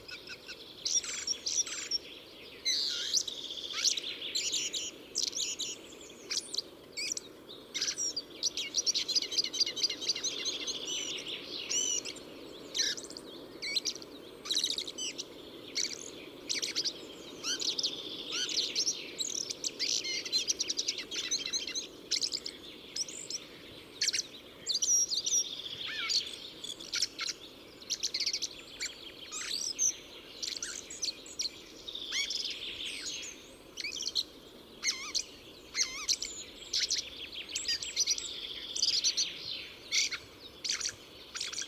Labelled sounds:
Common Blackbird (Turdus merula)